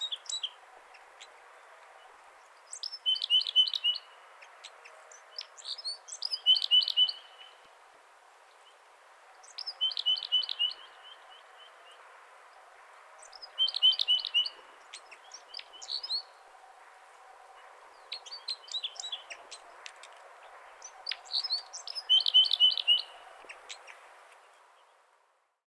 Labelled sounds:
Red Crossbill (Loxia curvirostra)
- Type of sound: song